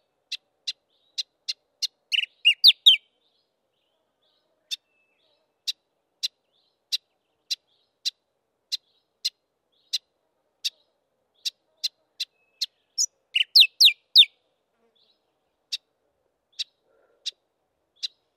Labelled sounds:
Grey Sunbird (Cyanomitra veroxii)
- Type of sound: song